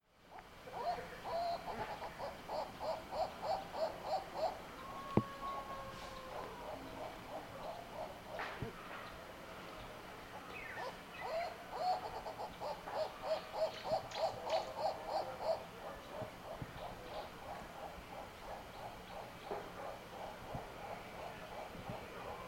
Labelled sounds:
White-cheeked Turaco (Menelikornis leucotis)
- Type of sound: call
- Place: Negash Lodge, Ethiopia
- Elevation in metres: 2000
- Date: 2019-04-04 07:00
- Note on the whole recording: One calling from tall, bare tree in lodge grounds, pumping tail as calling. Another bird calling distantly in reply